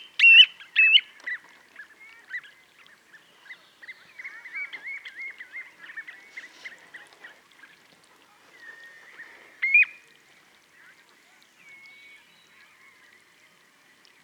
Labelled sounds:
Common Ringed Plover (Charadrius hiaticula)
- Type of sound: alarm call, call, flight call, song
- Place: Dragey-Ronthon, Manche, Normandy, France
- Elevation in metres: 10
- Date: 2019-08-24 22:00